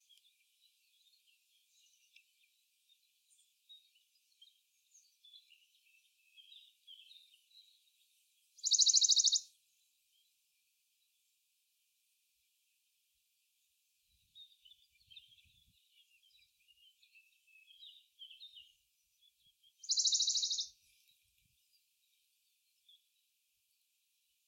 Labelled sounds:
Western Bonelli's Warbler (Phylloscopus bonelli)
- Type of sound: song
- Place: Le Reculet, Ain, Rhone-Alpes, France
- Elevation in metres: 1200
- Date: 2013-07-02 07:30